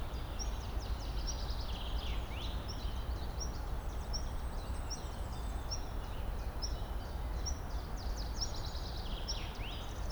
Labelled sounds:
Tree Pipit (Anthus trivialis)